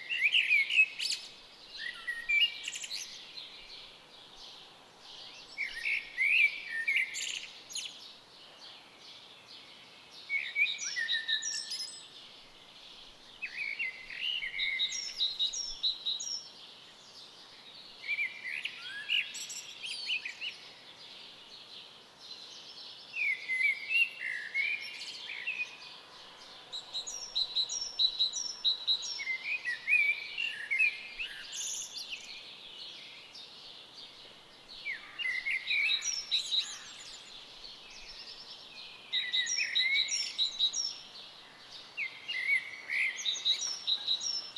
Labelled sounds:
Common Blackbird (Turdus merula)
- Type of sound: song